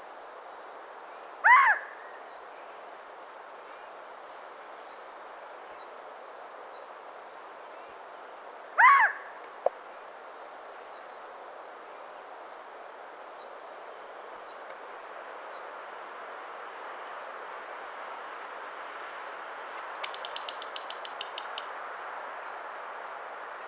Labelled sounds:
California Quail (Callipepla californica)
- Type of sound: call